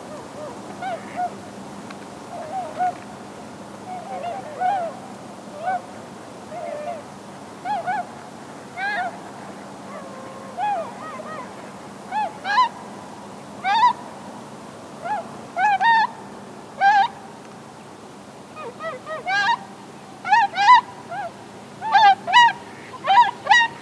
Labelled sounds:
Tundra Swan (Cygnus columbianus)